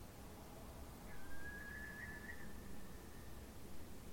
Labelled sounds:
Western Barn Owl (Tyto alba)
- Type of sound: song
- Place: Fléron, Liège, Wallonie, Belgium
- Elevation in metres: 200
- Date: 2021-04-21 01:00